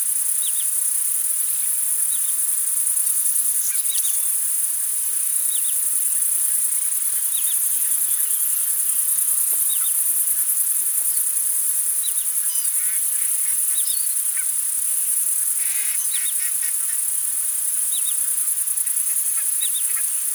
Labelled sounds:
Wood Sandpiper (Tringa glareola)
- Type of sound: call
- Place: Arrondissement Sint-Niklaas (near Beveren), Oost-Vlaanderen, Vlaams Gewest, Belgium
- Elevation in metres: 0
- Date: 2022-08-18 21:00